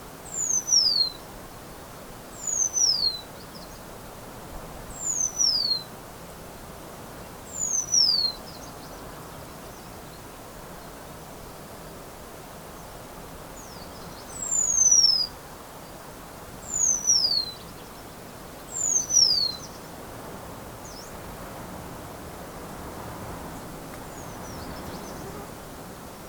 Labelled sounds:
Chinese Penduline Tit (Remiz consobrinus)